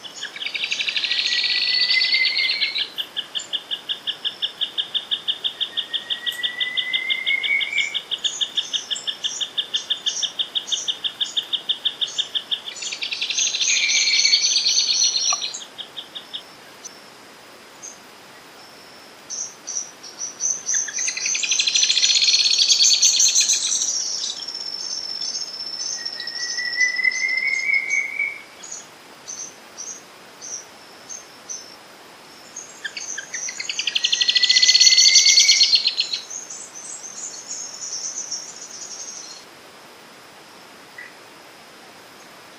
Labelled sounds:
Greenish Tyrannulet (Phyllomyias virescens)
- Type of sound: song
- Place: Serra da Bocaina, São José do Barreiro, São Paulo, Brazil
- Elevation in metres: 1300
- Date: 2021-09-24 15:48